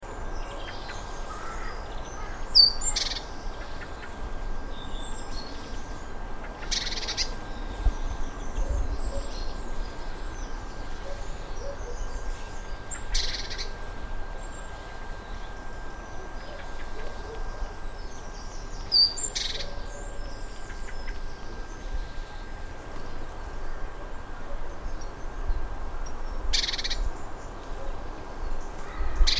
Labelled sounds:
Great Tit (Parus major)
- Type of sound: call
- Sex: male
- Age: adult
- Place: Sisalde, Ames, A Coruña, Galicia, Spain
- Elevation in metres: 30
- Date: 2021-09-19 09:00
- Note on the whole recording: A pair of males jumping and fluttering on a willow branches